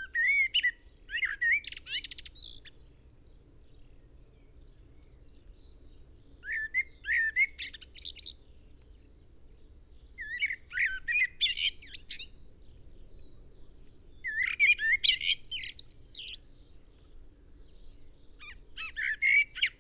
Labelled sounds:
Common Blackbird (Turdus merula)
- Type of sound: song